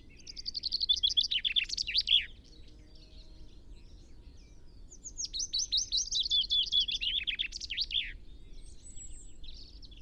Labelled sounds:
Willow Warbler (Phylloscopus trochilus)
- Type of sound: song